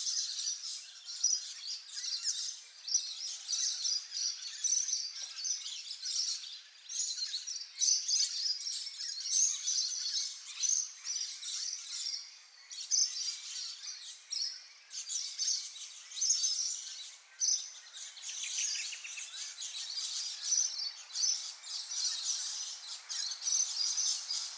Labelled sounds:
Scaly-breasted Lorikeet (Trichoglossus chlorolepidotus)